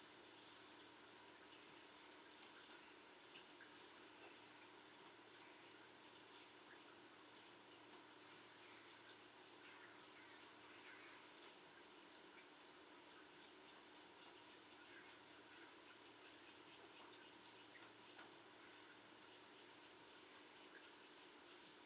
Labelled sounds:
Goldcrest (Regulus regulus)
- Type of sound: call